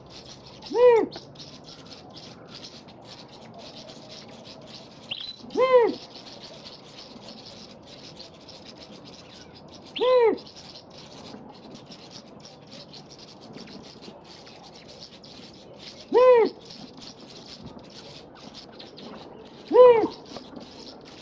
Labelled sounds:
Spotted Eagle-Owl (Bubo africanus)
- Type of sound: alarm call
- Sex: male
- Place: Grahamstown, Western District, Eastern Cape, South Africa
- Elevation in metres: 600
- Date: 2018-12-02 07:00
- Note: Male Spotted Eagle-owl seen making the alarm call to warn 3 chicks that were in a tree nearby in a suburban garden. The sound of many birds scolding the owls has been dampened a bit as it was very loud